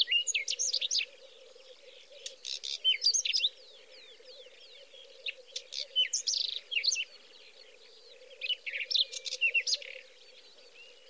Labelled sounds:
Whinchat (Saxicola rubetra)
- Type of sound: song